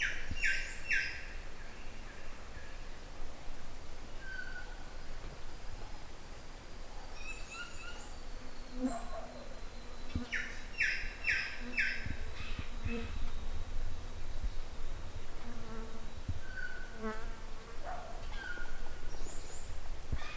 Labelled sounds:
MacGregor's Bowerbird (Amblyornis macgregoriae)
- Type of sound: song